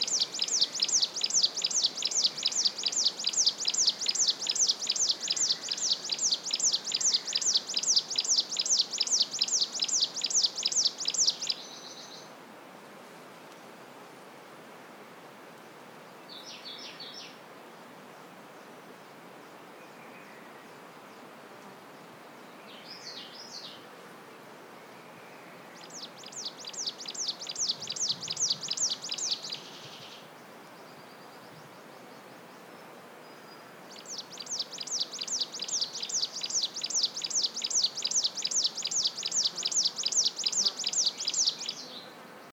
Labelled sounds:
Chinese Leaf Warbler (Phylloscopus yunnanensis)
- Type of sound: song